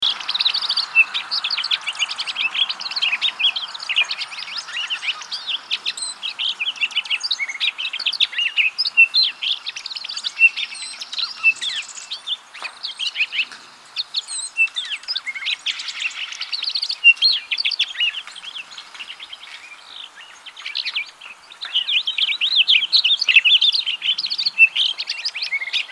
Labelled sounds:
Cassin's Finch (Haemorhous cassinii)
- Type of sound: song
- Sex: female
- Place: Moose Visitor Center, Jackson Co., Colorado, United States
- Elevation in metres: 2800
- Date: 2015-04-24 16:04
- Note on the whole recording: Female-plumaged bird singing